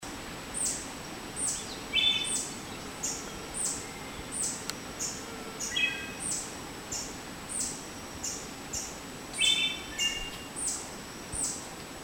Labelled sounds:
Yellow-throated Nightingale-Thrush (Catharus dryas)
- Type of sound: song
- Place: Reserva de Vida Silvestre El Armado, Olancho, Honduras
- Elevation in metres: 1900
- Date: 2013-05-10 06:00